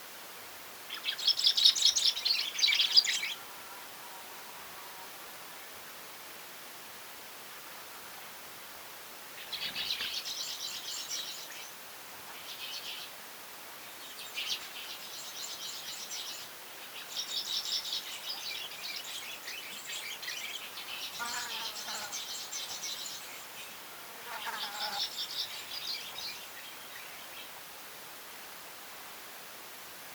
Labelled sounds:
Patagonian Yellow Finch (Sicalis lebruni)
- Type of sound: song